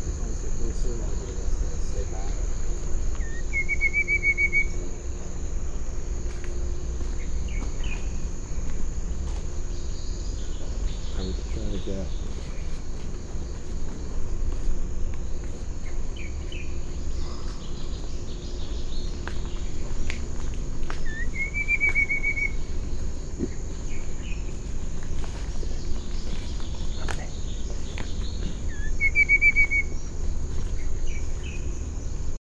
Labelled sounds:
Rufous-capped Babbler (Cyanoderma ruficeps)
- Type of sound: song